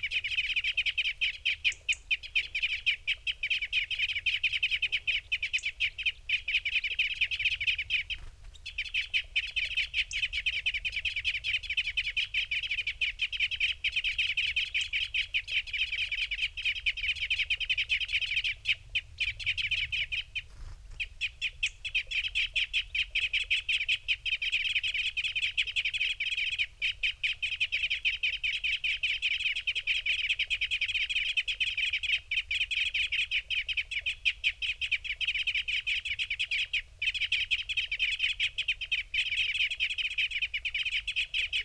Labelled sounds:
Red Crossbill (Loxia curvirostra)
- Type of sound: call